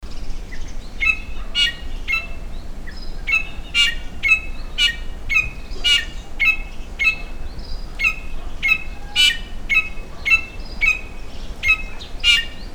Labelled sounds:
Crested Drongo (Dicrurus forficatus)
- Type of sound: dawn song
- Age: adult
- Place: Antsiranana Urban, Antsiranana Province, Madagascar
- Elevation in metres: 3
- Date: 2020-08-26 06:30
- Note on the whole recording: Two different song patterns. Second one starts at 1:03